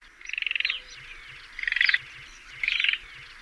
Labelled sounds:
White-throated Robin (Irania gutturalis)
- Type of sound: alarm call, call
- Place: Nemrut Dagi, Turkey
- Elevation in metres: 950
- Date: 2007-05-29 07:00